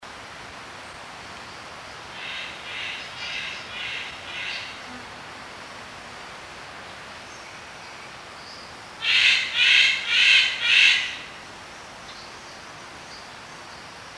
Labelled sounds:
Lawes's Parotia (Parotia lawesii)
- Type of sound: call
- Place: 1 km N 'Warili Lodge', below Tari Gap, Southern Highlands, Papua New Guinea
- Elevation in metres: 1950
- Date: 2006-12-26 10:00
- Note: Tape ref. B 653, 658